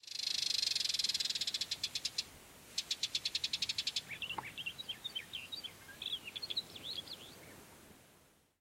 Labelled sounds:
Barred Warbler (Curruca nisoria)
- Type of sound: alarm call, song
- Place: Plužine Municipality, Montenegro
- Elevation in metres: 1400
- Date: 2018-04-28 19:00